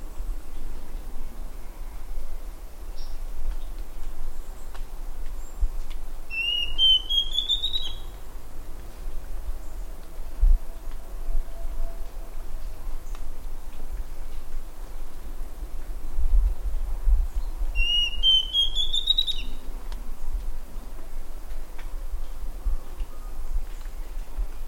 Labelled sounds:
Northern Chestnut-tailed Antbird (Sciaphylax castanea)
- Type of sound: song